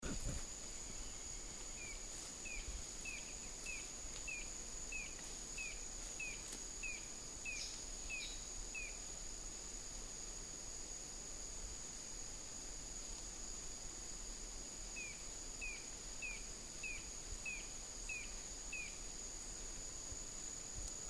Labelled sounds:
Yellow-throated Antwren (Myrmotherula ambigua)
- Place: Mitu. Vaupes, Colombia
- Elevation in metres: 300
- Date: 2010-12-19 8:20